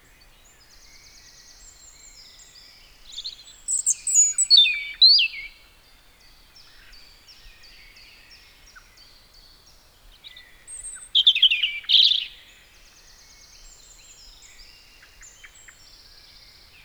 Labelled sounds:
European Robin (Erithacus rubecula)
- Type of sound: song